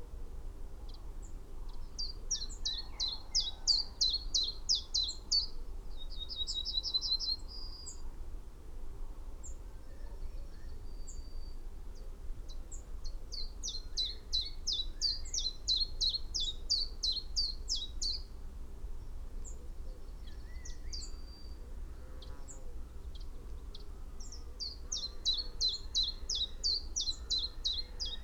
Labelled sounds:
Common Chiffchaff (Phylloscopus collybita)